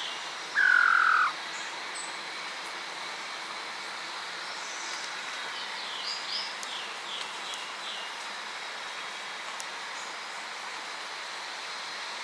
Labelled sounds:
Black-throated Trogon (Trogon rufus)